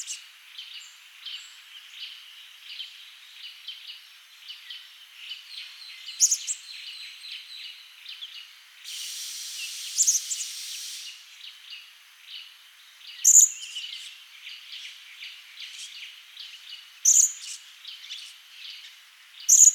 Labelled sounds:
Blue-crowned Hanging Parrot (Loriculus galgulus)
- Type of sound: call